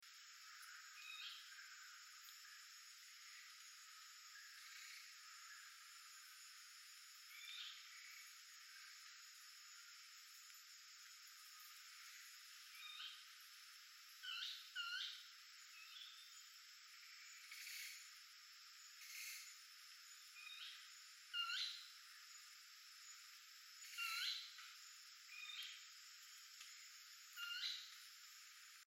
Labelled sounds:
Brownish Twistwing (Cnipodectes subbrunneus)
- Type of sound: alarm call
- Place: Finca El Porvenir, Puerto Losada, Colombia
- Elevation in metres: 360
- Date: 2017-10-08 13:00
- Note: Reclamos de alarma por nuestra presencia en su territorio. Pareja observada volando entre ramas medias y bajas del sotobosque. Curioso aleteo al posarse en ramas bajas y vocalizar